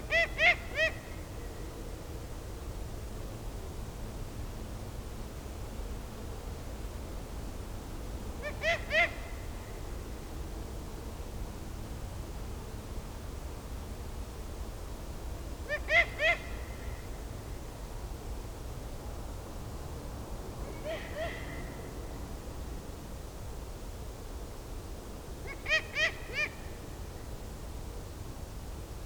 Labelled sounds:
Eurasian Eagle-Owl (Bubo bubo)
- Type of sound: alarm call